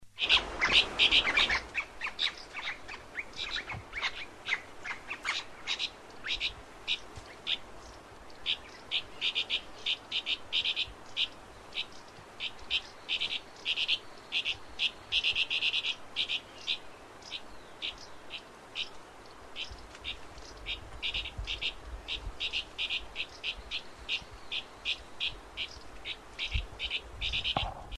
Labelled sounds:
Russet-crowned Warbler (Myiothlypis coronata)
- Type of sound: song
- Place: Gocta, near Chachapoyas, Amazonas, Peru
- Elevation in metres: 1700
- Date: 2006-05-28 10:00